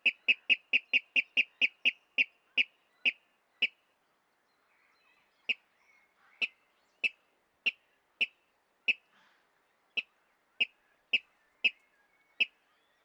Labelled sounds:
Water Rail (Rallus aquaticus)
- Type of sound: song